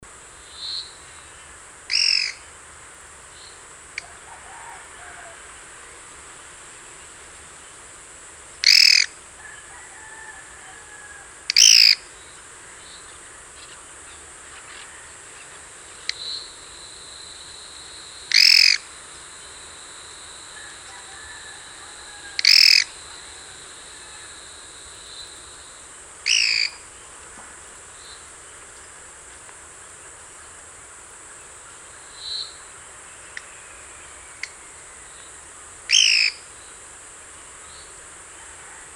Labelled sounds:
Pale-eyed Pygmy Tyrant (Atalotriccus pilaris)
- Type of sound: call
- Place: La Reserva, Hueso de Vaca, Santa Catalina, Bolívar, Colombia
- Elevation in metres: 20
- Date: 2019-06-04 14:12